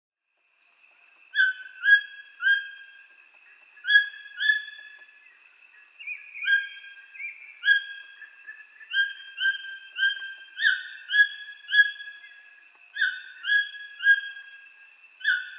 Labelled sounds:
White-throated Toucan (Ramphastos tucanus)
- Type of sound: song
- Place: Mozeskreek area, W Suriname, Suriname
- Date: 2014-03-14